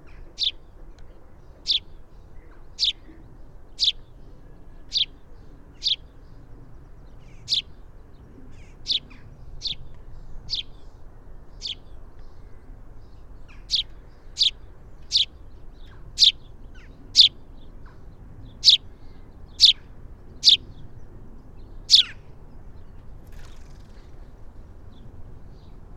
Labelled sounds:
House Sparrow (Passer domesticus)
- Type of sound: call